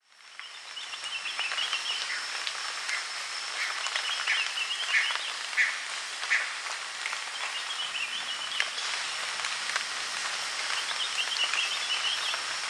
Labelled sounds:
Black-and-red Broadbill (Cymbirhynchus macrorhynchos)
- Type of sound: call
- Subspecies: malaccensis
- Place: Main road from HQ, Sri Phang Nga National Park, Thailand
- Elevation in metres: 50
- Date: 2014-05-03 16:30